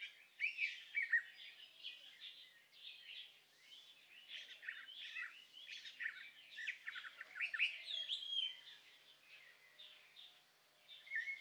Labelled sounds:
Chinese Blackbird (Turdus mandarinus)
- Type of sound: song